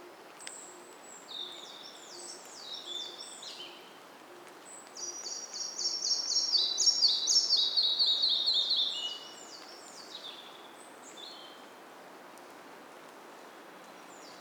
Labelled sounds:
Red-breasted Flycatcher (Ficedula parva)
- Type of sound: song